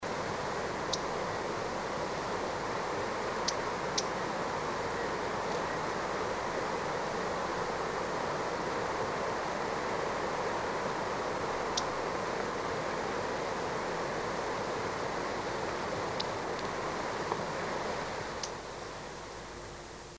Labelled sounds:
D'Orbigny's Chat-Tyrant (Ochthoeca oenanthoides)
- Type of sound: call
- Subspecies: oenanthoides
- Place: La Paz: near Chuspipata, Bolivia
- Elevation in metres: 2800
- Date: 1984-03-03